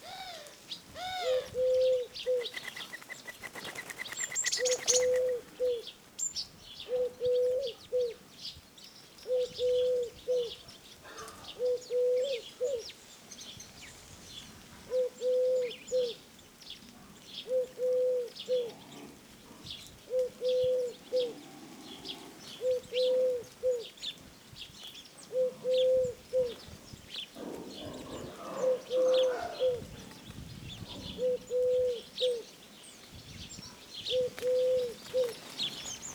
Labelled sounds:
Eurasian Collared Dove (Streptopelia decaocto)